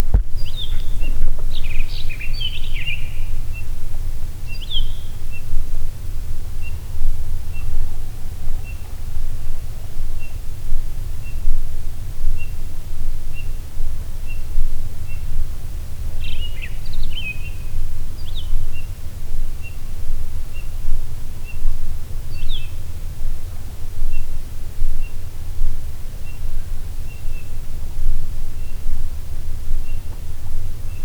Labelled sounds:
Townsend's Solitaire (Myadestes townsendi)
- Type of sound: Wingsounds of Canada Geese and Common Mergansers on the reservoir, call, life st
- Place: Moorcroft, Crook County, Wyoming, United States
- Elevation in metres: 1300
- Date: 2021-11-29 12:00
- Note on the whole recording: Bird seen in a deserted, extremely quiet, area of the state park, among pine trees on the banks of the reservoir. It was singing when I arrived, and I caught only the end of its song. But its call continued for a long time afterwards. I saw only the one bird of its species. No filtering, but 11 second noise made when I tried to approach the tree it was in cut out and replaced with 1 second of silence. Several Canada Geese were on the water nearby and a flock of 30 Common Mergansers were swimming on the opposite side of the reservoir; wingsounds of both were picked up but no vocalizations. Warm sunny day around noon